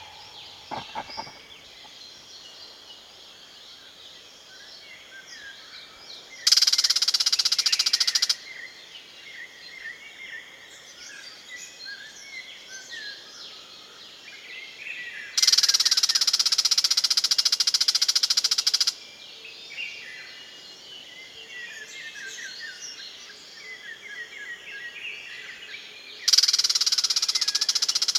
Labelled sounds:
Mackinnon's Shrike (Lanius mackinnoni)
- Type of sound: alarm call